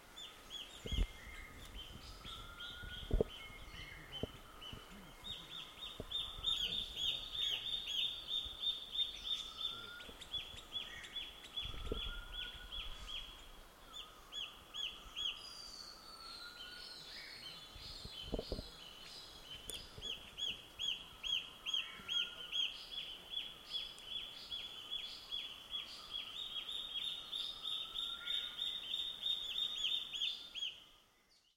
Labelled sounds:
Himalayan Cutia (Cutia nipalensis)